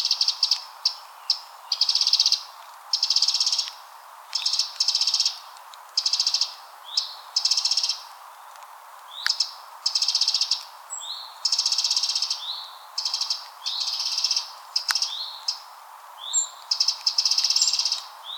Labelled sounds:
Eurasian Wren (Troglodytes troglodytes)
- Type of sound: alarm call